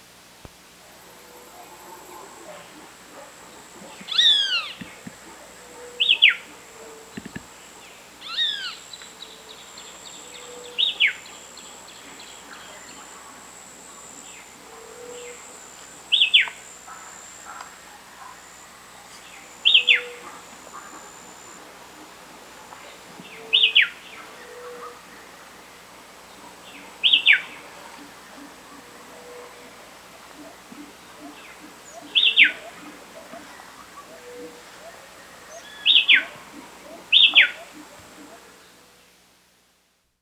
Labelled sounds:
Buff-breasted Wren (Cantorchilus leucotis)
- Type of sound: call